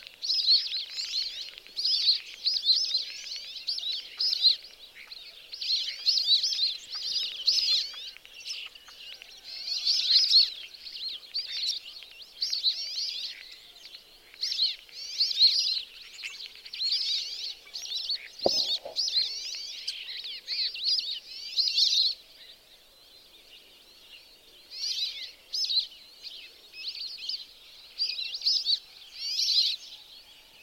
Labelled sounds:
Rock Sparrow (Petronia petronia)
- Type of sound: call
- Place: Tierra de Campos (near Boadilla del Camino), Palencia, Castile and León, Spain
- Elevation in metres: 800
- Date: 2023-04-02 08:30